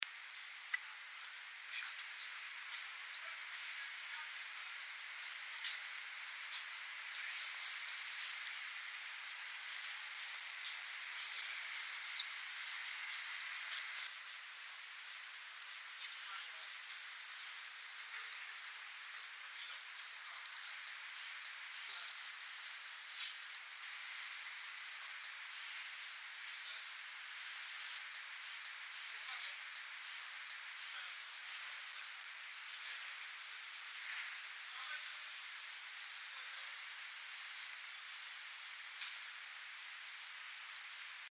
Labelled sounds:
Hume's Leaf Warbler (Phylloscopus humei)
- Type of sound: alarm call
- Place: Czarnków, Wielkopolskie, Poland
- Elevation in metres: 40
- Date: 2020-12-17 15:00
- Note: reaction to the voice played from the tape. Bird discovered by Karol Drab, fourth record for Poland